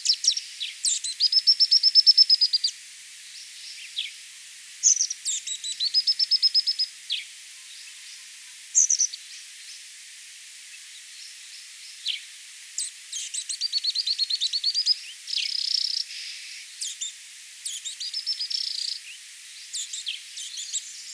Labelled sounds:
Burnt-necked Eremomela (Eremomela usticollis)
- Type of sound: song